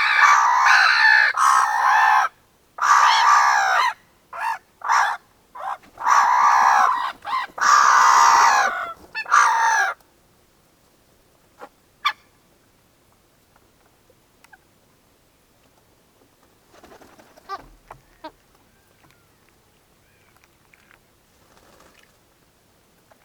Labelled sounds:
Black-headed Gull (Chroicocephalus ridibundus)